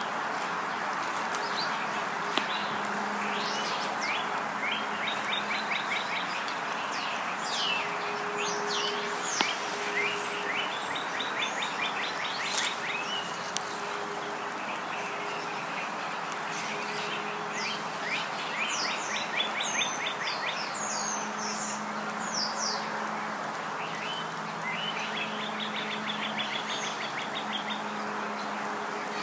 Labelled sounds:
Northern Cardinal (Cardinalis cardinalis)
- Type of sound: song